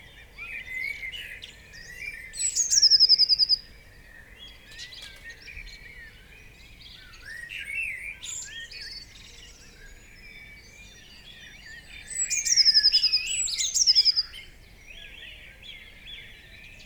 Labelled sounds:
Eurasian Blue Tit (Cyanistes caeruleus)
- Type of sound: call
- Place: Ryedale District (near Helperthorpe), North Yorkshire, England, United Kingdom
- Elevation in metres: 80
- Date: 2014-04-14 05:30